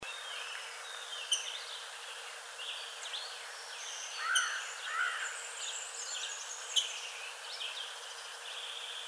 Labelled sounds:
Rose-breasted Grosbeak (Pheucticus ludovicianus)
- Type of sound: call
- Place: Glenridge Parkway, Montclair, Essex County, NJ, United States
- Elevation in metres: 50
- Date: 1991-05-15
- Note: Natural calls. Suburban neighborhood